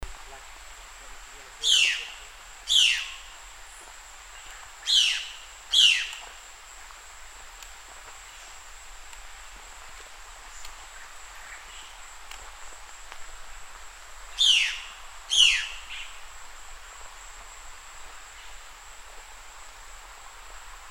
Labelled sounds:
Violaceous Jay (Cyanocorax violaceus)
- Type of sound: song
- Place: Peru Pilcopata, Manu Road, Cusco, Peru
- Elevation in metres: 700
- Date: 2011-11-05 12:00